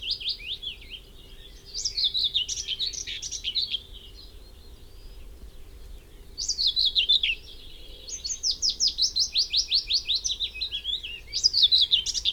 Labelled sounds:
Common Whitethroat (Curruca communis)
- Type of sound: song